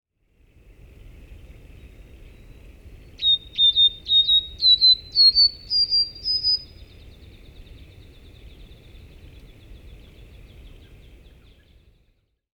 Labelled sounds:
Eastern Ground Parrot (Pezoporus wallicus)
- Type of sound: song
- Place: Lune River, Huon Valley Council, Tasmania, Australia
- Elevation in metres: 50
- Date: 2020-11-17 18:00